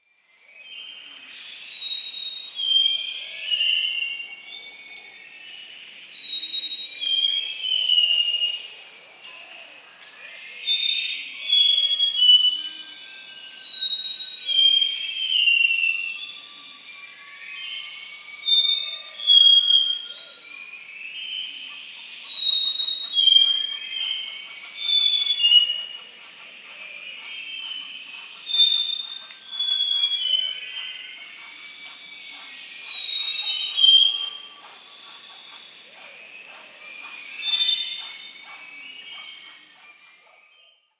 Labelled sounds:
Red-backed Thrush (Geokichla erythronota)
- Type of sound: song
- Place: Sulawesi: Tangkoko lowlands, Indonesia
- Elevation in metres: 30
- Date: 2018-05-04 05:30